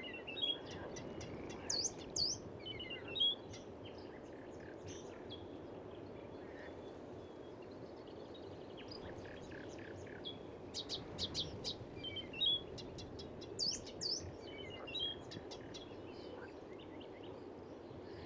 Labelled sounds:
Blyth's Reed Warbler (Acrocephalus dumetorum)
- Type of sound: song